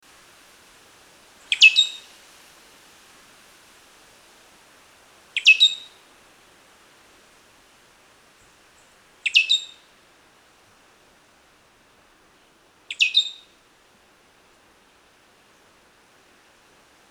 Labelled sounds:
Crescent Honeyeater (Phylidonyris pyrrhopterus)
- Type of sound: call
- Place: Snug Tiers Nature Recreation Area, Tasmania, Australia
- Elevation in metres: 550
- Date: 2016-01-23 08:00
- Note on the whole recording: calls from one of a small flock of birds moving high through dense, brushy forest